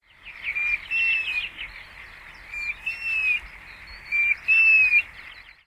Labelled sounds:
European Golden Plover (Pluvialis apricaria)
- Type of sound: call
- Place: Lapinjärvi, Laukaa, Central Finland, Finland
- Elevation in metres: 90
- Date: 2009-05-01 07:00